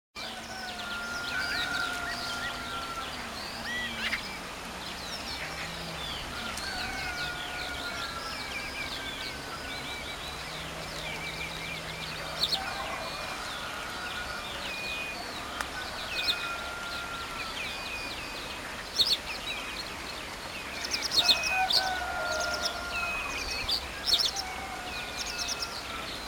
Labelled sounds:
Common Reed Bunting (Emberiza schoeniclus)
- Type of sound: song
- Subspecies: ukrainae
- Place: Toky, Pidvolochys'kyi district, Ternopil's'ka oblast, Ukraine
- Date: 2017-03-23 11:00